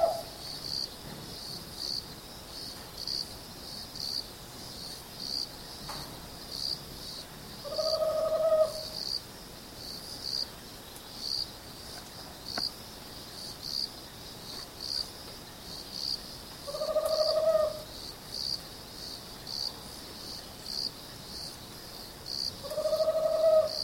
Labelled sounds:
Tropical Screech Owl (Megascops choliba)
- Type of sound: song